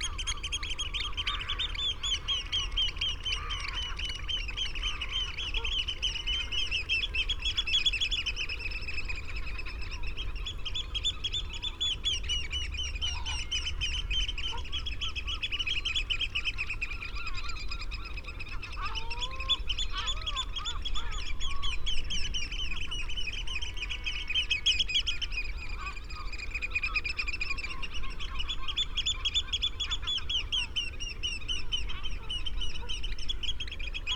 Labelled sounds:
Eurasian Oystercatcher (Haematopus ostralegus)